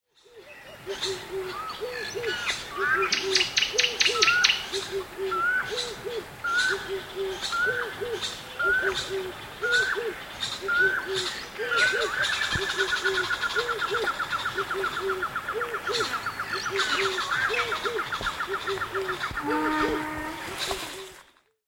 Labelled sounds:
Levaillant's Cuckoo (Clamator levaillantii)
- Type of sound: song
- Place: Ngamiland South District, North West, Botswana
- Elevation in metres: 950
- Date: 2014-02-11 11:40